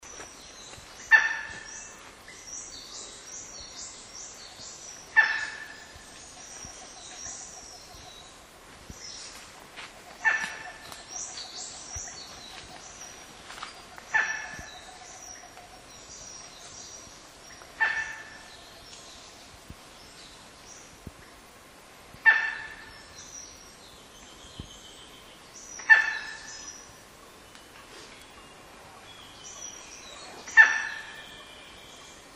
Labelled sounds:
Papuan Eagle (Harpyopsis novaeguineae)
- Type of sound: call
- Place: Arfak Mountain Trek, near Mokwan Village, Irian Jaya Barat, Papua, Indonesia
- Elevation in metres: 2150
- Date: 2008-08-20 07:00